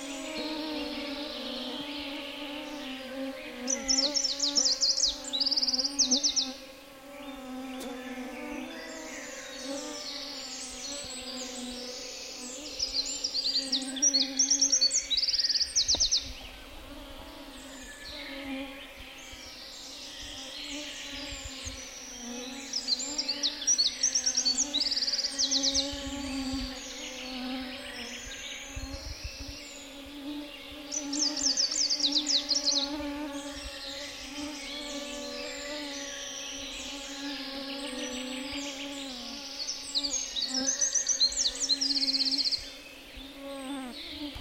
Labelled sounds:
Greenish Warbler (Phylloscopus trochiloides)
- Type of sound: song